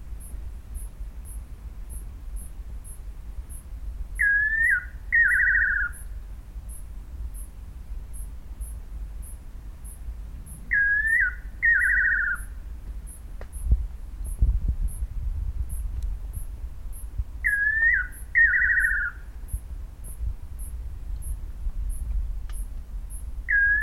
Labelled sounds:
Black-shouldered Nightjar (Caprimulgus nigriscapularis)
- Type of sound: song